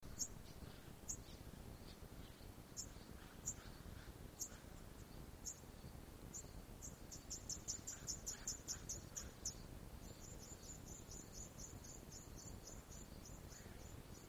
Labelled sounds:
Northern Red Bishop (Euplectes franciscanus)
- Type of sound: song
- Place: Lake Chelekleka, Ethiopia
- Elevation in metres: 1900
- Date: 2013-08-08 09:30